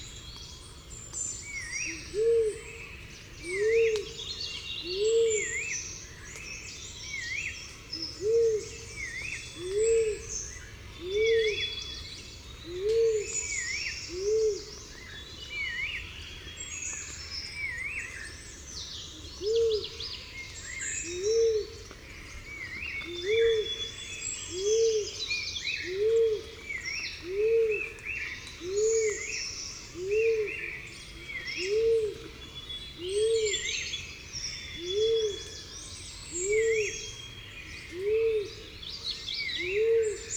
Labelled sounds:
Barred Cuckoo-Dove (Macropygia unchall)
- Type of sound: song